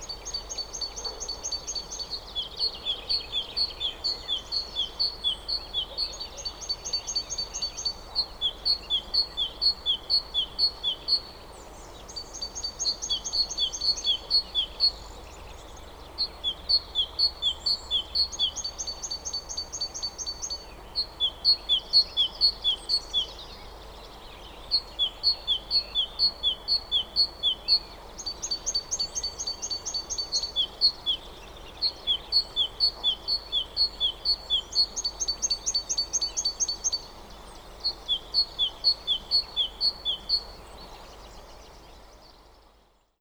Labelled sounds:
Great Tit (Parus major)
- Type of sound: song